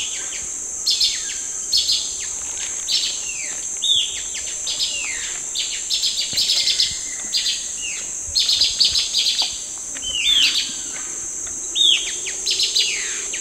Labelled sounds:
Black-chinned Antbird (Hypocnemoides melanopogon)
- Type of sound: call, song
- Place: Musacarucha, Loreto, Peru
- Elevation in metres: 150
- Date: 2013-06-05 08:30
- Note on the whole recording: calls and song of 2 pairs, varzea forest